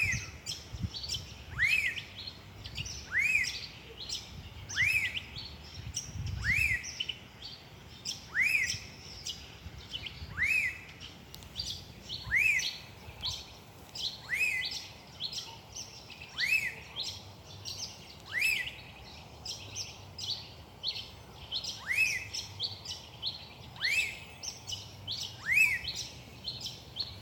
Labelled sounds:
Blue-faced Honeyeater (Entomyzon cyanotis)
- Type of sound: dawn song